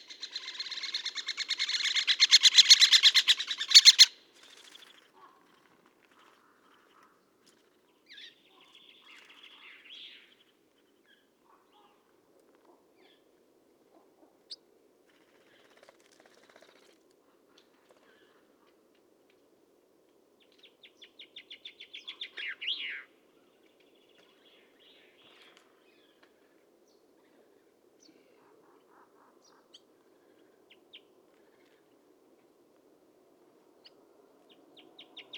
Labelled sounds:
Tenerife Blue Chaffinch (Fringilla teydea)